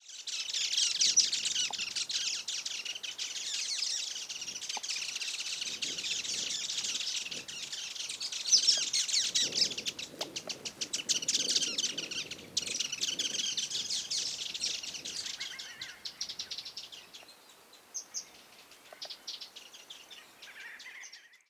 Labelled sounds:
Reunion Olive White-eye (Zosterops olivaceus)
- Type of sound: call
- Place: Bébour, Saint-Benoît, France
- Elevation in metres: 1300
- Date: 2017-10-09 07:40
- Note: Fighting. High-pass filtered (1000Hz, 6dB)